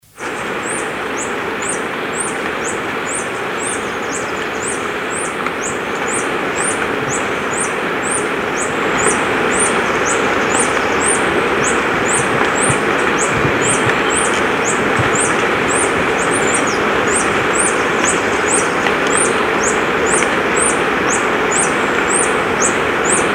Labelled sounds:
Grey-chinned Hermit (Phaethornis griseogularis)
- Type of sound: song
- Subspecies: griseogularis
- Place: Zamora-Chinchipe: Río Bombuscaro, Ecuador
- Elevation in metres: 1000
- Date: 1997-05-23 08:43